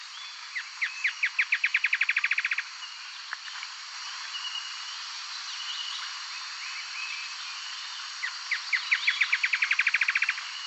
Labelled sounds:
Dugand's Antwren (Herpsilochmus dugandi)
- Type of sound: song
- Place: ACTS, Loreto, Peru
- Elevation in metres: 110
- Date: 2015-05-23 07:30